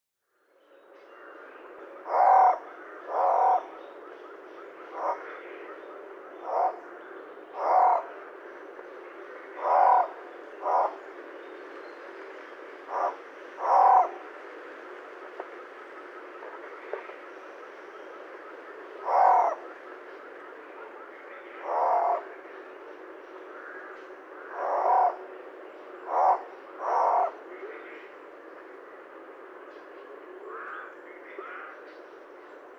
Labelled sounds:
Guinea Turaco (Tauraco persa)
- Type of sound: call
- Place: Abuko Nature Reserve, Gambia
- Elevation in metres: 10
- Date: 2018-06-19 10:45